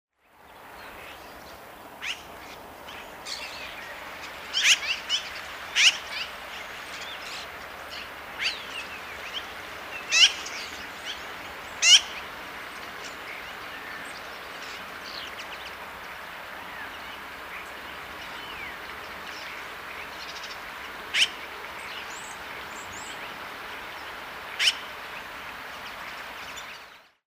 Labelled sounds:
Yellow-billed Magpie (Pica nuttalli)
- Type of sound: call
- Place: Lone Tree Rd (near Hollister), San Benito County, California, United States
- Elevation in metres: 170
- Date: 2017-01-25 08:32
- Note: a couple perched in trees